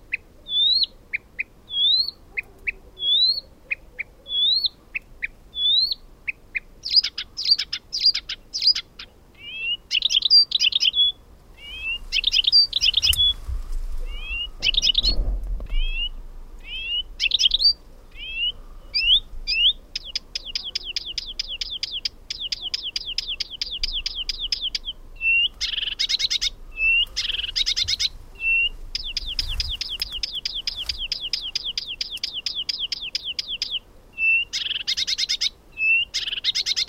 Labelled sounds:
Blyth's Reed Warbler (Acrocephalus dumetorum)
- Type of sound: song